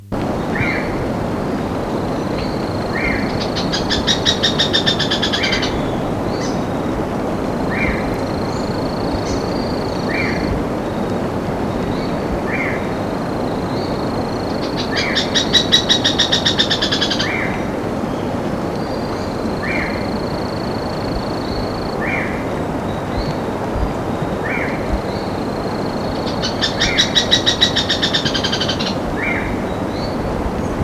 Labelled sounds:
Buff-browed Foliage-gleaner (Syndactyla rufosuperciliata)
- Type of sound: song
- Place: San Pedro (i.e. Cock of the Rock Lodge), Manu Road (1500-1700), Peru
- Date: 2001-10-14